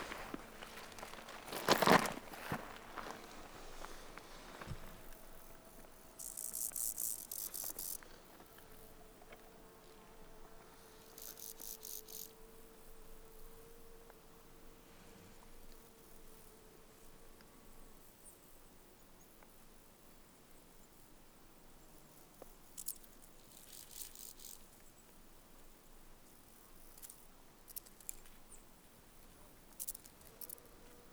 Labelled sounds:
Nymph-like Grasshopper (Chorthippus pulloides)
- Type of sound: calling song
- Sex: male
- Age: adult
- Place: Mt. Chelmos ski center, loc.1, Greece
- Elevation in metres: 1750
- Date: 2011-09-08 01:22